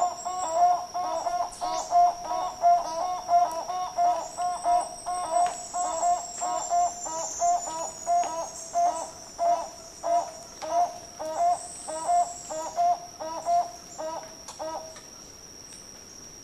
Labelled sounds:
Toucan Barbet (Semnornis ramphastinus)
- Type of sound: song